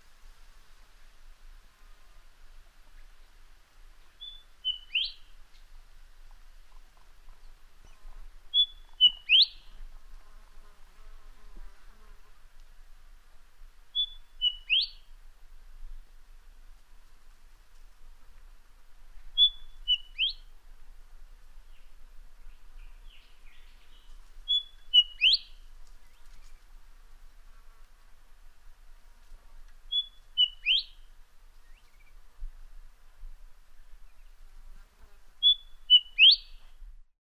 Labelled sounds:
Southern Scrub Robin (Drymodes brunneopygia)
- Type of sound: song